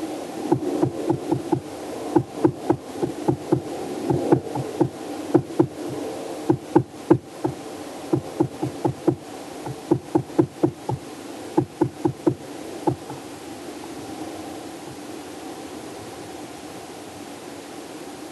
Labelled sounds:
Black Woodpecker (Dryocopus martius)
- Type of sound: drumming